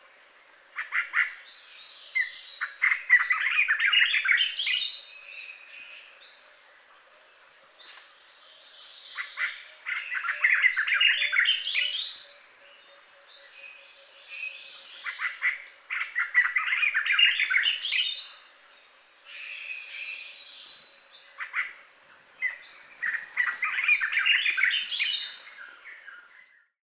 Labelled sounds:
Little Greenbul (Eurillas virens)
- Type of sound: song